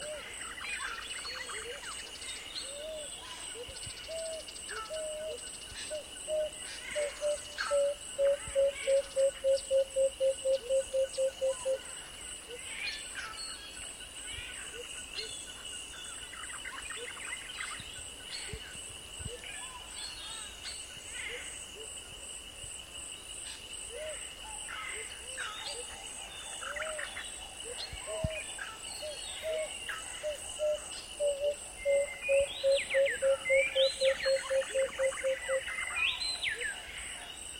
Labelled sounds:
Blue-spotted Wood Dove (Turtur afer)
- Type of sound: song
- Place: Parc National d'Azagny, Ivory Coast
- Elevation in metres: 10
- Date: 2016-09-17 11:00